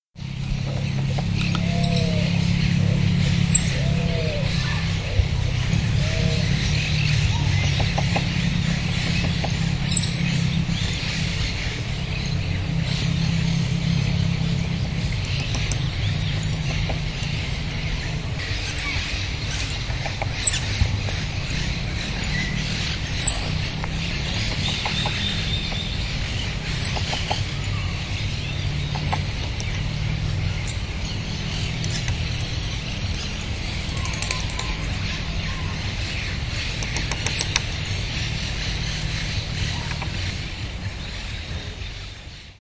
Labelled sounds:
White-fronted Woodpecker (Melanerpes cactorum)
- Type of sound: drumming
- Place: Acceso Arapey, Salto Department, Uruguay
- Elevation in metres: 40
- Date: 2023-07-01 12:30